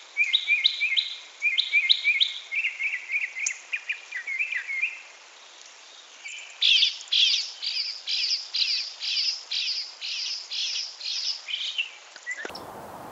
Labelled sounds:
Northern Mockingbird (Mimus polyglottos)
- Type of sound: song